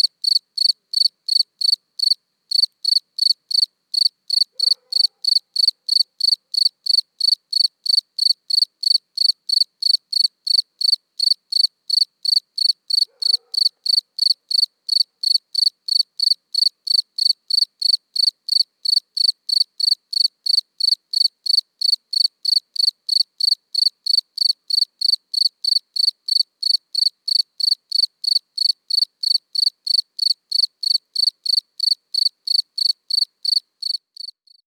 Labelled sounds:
Field Cricket (Gryllus campestris)
- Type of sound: calling song